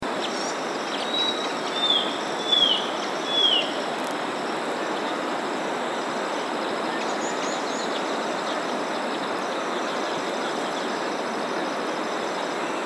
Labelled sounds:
Black-winged Cuckooshrike (Lalage melaschistos)
- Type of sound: song
- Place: Mishmi Hills, nr Tawarigaon (1), Arunachal Pradesh, India
- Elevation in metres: 900
- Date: 2013-04-13 10:00